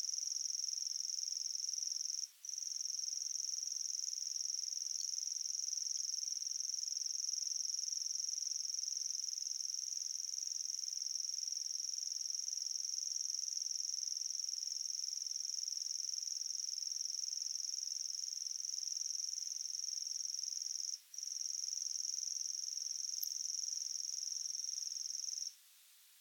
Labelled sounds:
Common Grasshopper Warbler (Locustella naevia)
- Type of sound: song